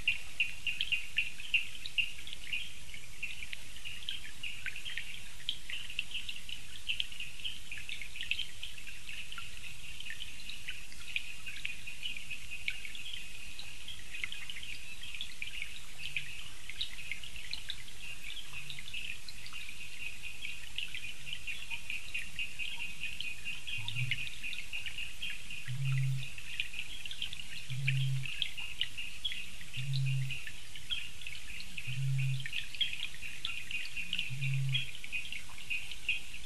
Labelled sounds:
Eurasian Bittern (Botaurus stellaris)